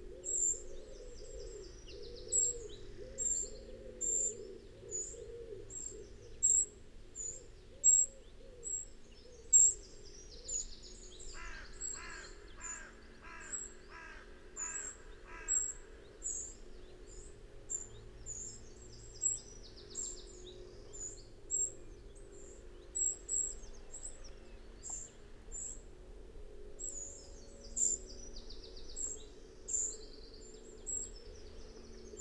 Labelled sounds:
Eurasian Wren (Troglodytes troglodytes)
- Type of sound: call